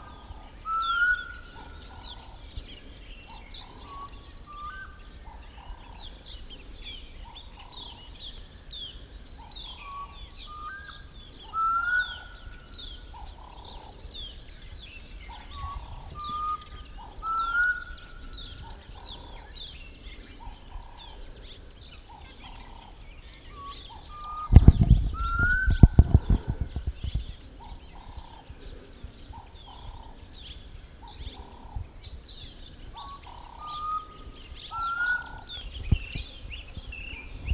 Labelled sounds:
Black Cuckoo (Cuculus clamosus)
- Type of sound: call